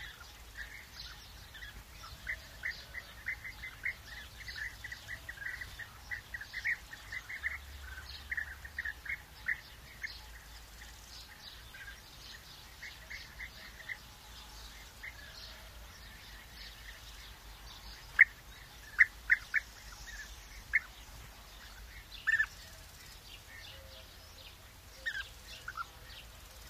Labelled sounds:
European Bee-eater (Merops apiaster)